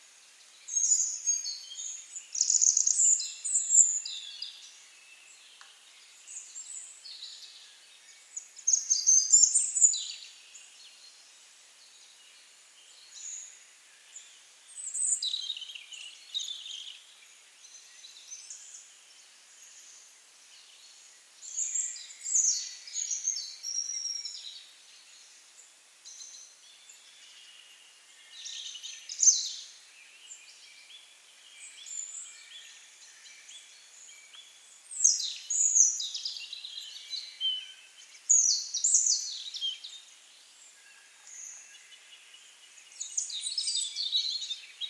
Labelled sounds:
European Robin (Erithacus rubecula)
- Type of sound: song
- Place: Gmina Urszulin (near Wólka Wytycka), Włodawa County, Lublin Voivodeship, Poland
- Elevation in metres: 170
- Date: 2024-03-22 05:20